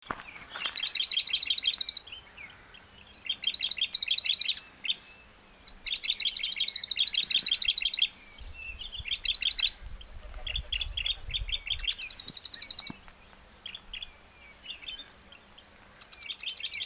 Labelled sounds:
Bar-throated Apalis (Apalis thoracica)
- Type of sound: call
- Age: adult
- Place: Hwiti Mountain, Haernertsburg, Limpopo, South Africa
- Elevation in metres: 1800
- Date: 2022-11-17 09:30
- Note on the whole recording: two birds interacting